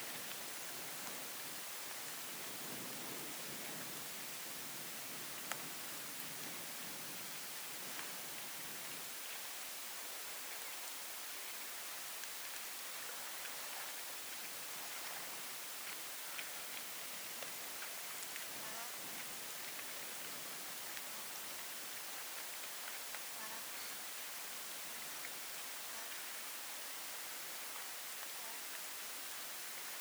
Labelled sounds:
Diademed Sandpiper-Plover (Phegornis mitchellii)
- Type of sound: call